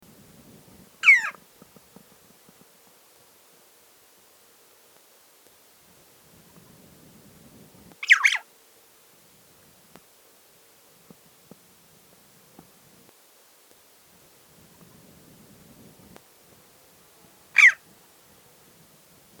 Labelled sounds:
Red-billed Chough (Pyrrhocorax pyrrhocorax)
- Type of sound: call
- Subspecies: centralis
- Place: Barig, rocky slopes, Nariinteel, Övörkhangai, Mongolia
- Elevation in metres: 2700
- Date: 2017-05-31 11:51